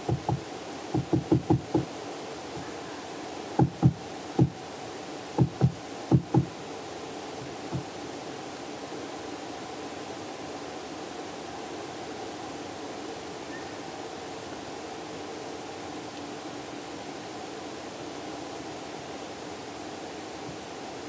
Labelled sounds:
Black Woodpecker (Dryocopus martius)
- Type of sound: drumming